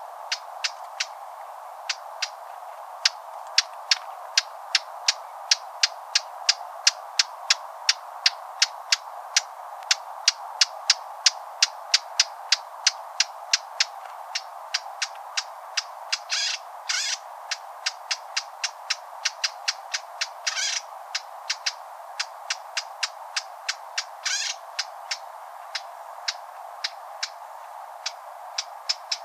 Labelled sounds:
Eurasian Blackcap (Sylvia atricapilla)